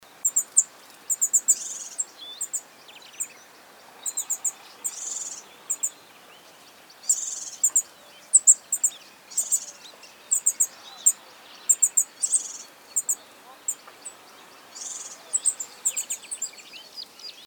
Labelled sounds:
Forest Canary (Crithagra scotops)
- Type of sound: call
- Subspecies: umbrosa
- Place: Kirstenbosch Botanical Garden, Cape Town, Western Cape, South Africa
- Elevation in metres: 130
- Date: 2019-10-17 12:06